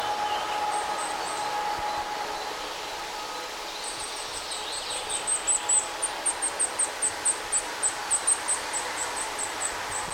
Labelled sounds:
Eurasian Nuthatch (Sitta europaea)
- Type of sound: begging call, call
- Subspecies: europaea
- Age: adult, juvenile
- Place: Bronislav, Zhytkavichy District, Gomel Region, Belarus
- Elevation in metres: 130
- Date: 2019-05-20
- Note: near Bronislav, coordinates are not the exact location!